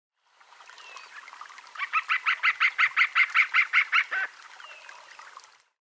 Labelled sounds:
Black-chested Buzzard-Eagle (Geranoaetus melanoleucus)
- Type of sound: Call
- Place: PNN Sumapáz, laguna de Chisacá, Colombia
- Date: 2021-11-26 06:30
- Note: Call of a perched bird